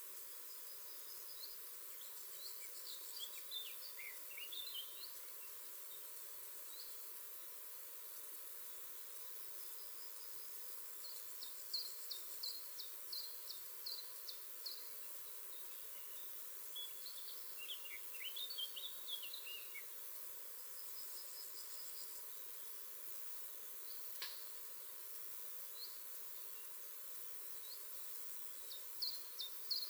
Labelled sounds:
Eurasian Blackcap (Sylvia atricapilla)
- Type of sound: song